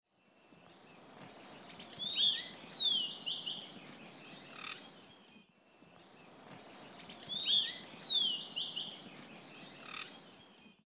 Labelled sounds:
Gorgeted Sunangel (Heliangelus strophianus)
- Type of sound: song
- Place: Maldonado, Carchi, Ecuador
- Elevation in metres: 1900
- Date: 2014-08-22 07:00